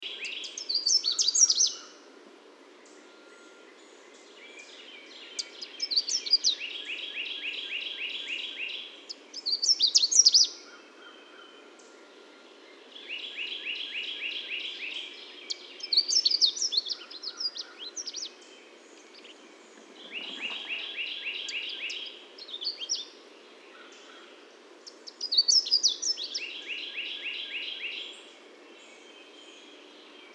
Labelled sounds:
Canada Warbler (Cardellina canadensis)
- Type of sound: call, song
- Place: Oxford, Lafayette County, Mississippi, United States
- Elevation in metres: 160
- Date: 2016-05-08 08:00
- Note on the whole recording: heard singing in mid story. visually located bird and recorded while it was actively foraging